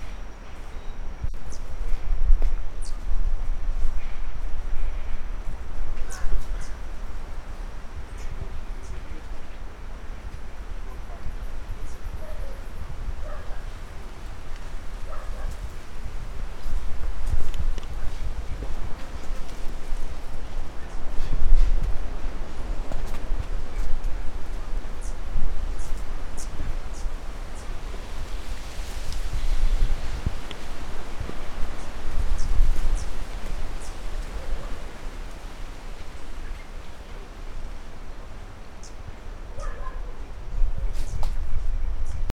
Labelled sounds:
Indigo-capped Hummingbird (Saucerottia cyanifrons)
- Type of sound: flight call
- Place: Soata (Reserva de Aves para Amazilia castaneiventris y Macroagelaius), Colombia
- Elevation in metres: 2000
- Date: 2008-02-20 16:20
- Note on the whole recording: Great bird, very strong wind so bird was very flighty!